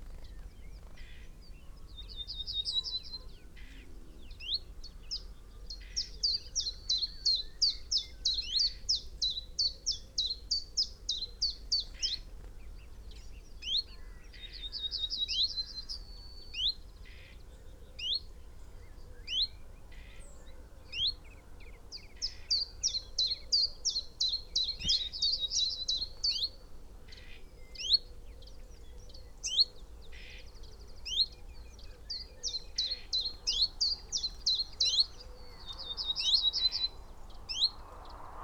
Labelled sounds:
Common Chiffchaff (Phylloscopus collybita)